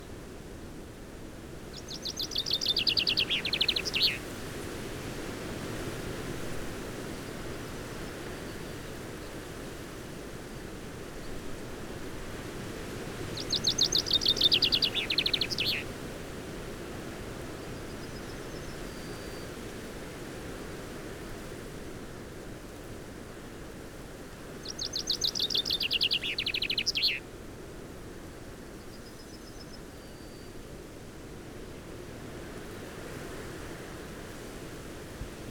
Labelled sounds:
Common Chaffinch (Fringilla coelebs)
- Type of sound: song
- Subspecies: coelebs
- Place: Ryedale District, (near West Lutton), North Yorkshire, England, United Kingdom
- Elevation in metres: 150
- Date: 2020-07-06 08:12